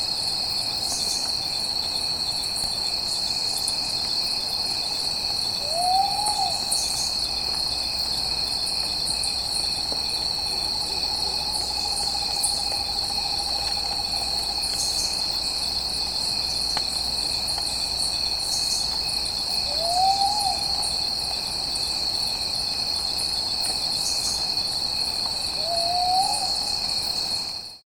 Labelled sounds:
Mottled Owl (Strix virgata)